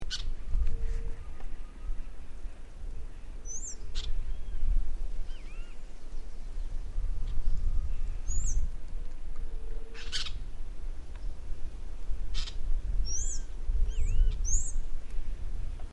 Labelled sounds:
Yellow-chevroned Parakeet (Brotogeris chiriri)
- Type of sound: call
- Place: Pantanal Wildlife Center, MT, Brazil
- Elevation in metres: 110
- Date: 2011-09-01 15:51
- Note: Same birds and session as XC123668. Some wind noise. Habitat is tropical deciduous woodland in dry season